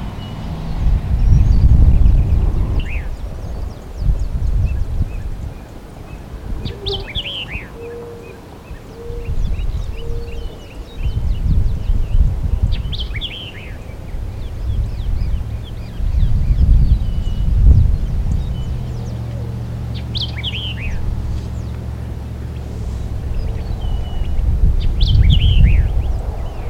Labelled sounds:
White-eyed Vireo (Vireo griseus)
- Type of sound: song